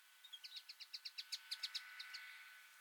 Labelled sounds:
Common Linnet (Linaria cannabina)
- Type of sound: flight call
- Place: Alt Camp (near El Pla de Santa Maria), Tarragona, Catalunya, Spain
- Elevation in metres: 320
- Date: 2020-09-24 08:30